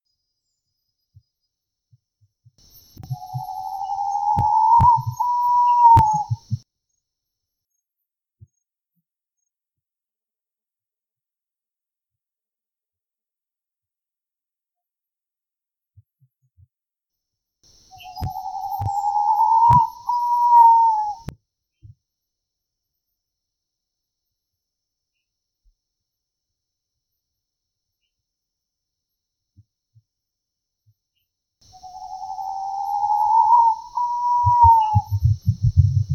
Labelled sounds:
Philippine Pitta (Erythropitta erythrogaster)
- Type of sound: song
- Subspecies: erythrogaster
- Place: Cinchona Research Station, Lantapan, Bukidnon, Northern Mindanao, Philippines
- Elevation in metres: 1200
- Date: 2016-08-16 13:30
- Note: Heavy editing, Interval between calls preserved